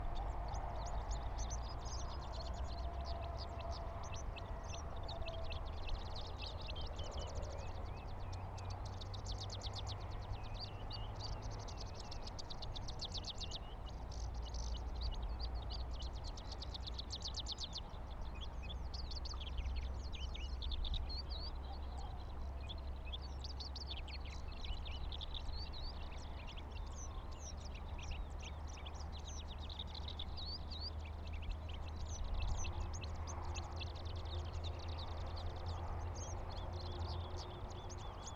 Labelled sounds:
Harlequin Quail (Coturnix delegorguei)
- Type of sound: call
- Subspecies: arabica
- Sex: male
- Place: Al Husayni, Sabyaa, Jazan, Saudi Arabia
- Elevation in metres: 60
- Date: 2021-05-15 07:00